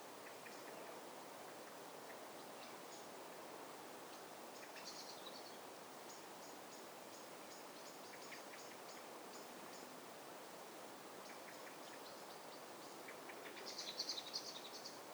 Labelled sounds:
Common Blackbird (Turdus merula)